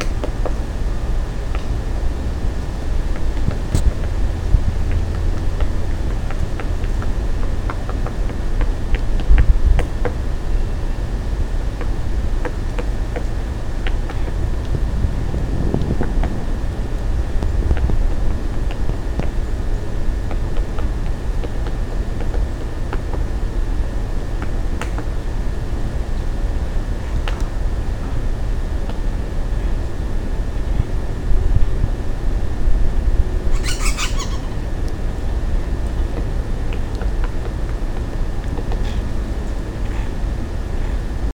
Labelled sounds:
White-backed Woodpecker (Dendrocopos leucotos)